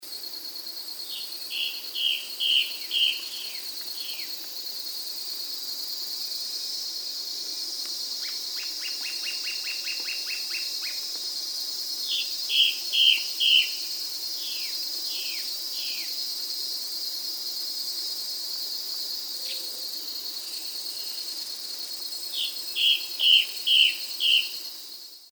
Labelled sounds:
Black-billed Scythebill (Campylorhamphus falcularius)
- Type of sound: song
- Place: Intervales State Park. Carmo road, Brazil
- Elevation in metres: 800
- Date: 2003-02-12 05:45
- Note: Humid forest. Two birds calling